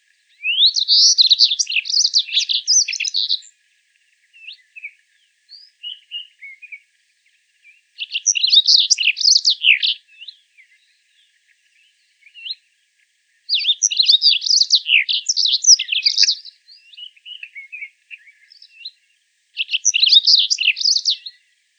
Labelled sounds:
Yellow Canary (Crithagra flaviventris)
- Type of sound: song
- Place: Klerksdorp, Southern DC, North West, South Africa
- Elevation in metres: 1400
- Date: 2018-12-05 07:00
- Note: Wind noise reduced